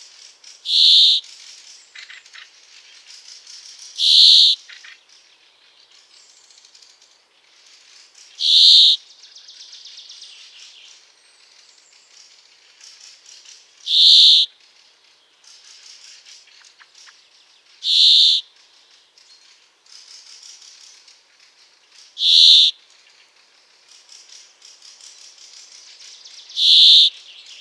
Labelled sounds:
Brambling (Fringilla montifringilla)
- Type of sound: song